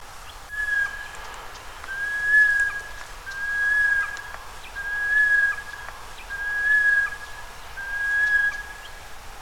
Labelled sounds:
Grey Hawk (Buteo plagiatus)
- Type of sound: call
- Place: Tehuantepec, Oaxaca, Mexico
- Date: 2001-03-16 09:00
- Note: ID certainty 100%. (Archiv. tape 123 side A track 46 seq. A)